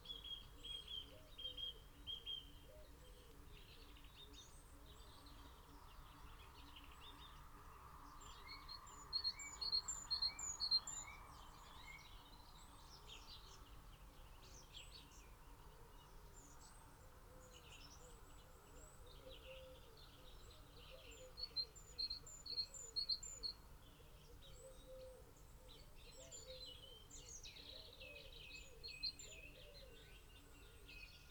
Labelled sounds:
Great Tit (Parus major)
- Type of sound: song